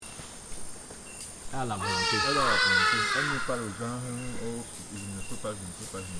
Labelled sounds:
Hadada Ibis (Bostrychia hagedash)
- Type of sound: flight call, song
- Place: Lobeke National park, trail to gran savana, second point of recording., Cameroon
- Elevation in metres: 460
- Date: 2019-03-14 10:00
- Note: Same males as XC489853, but three minutes later